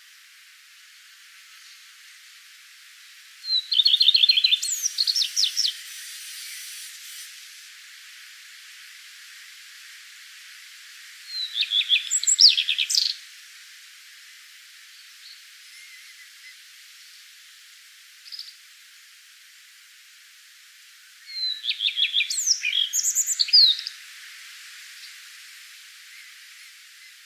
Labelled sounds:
Common Redstart (Phoenicurus phoenicurus)
- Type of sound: song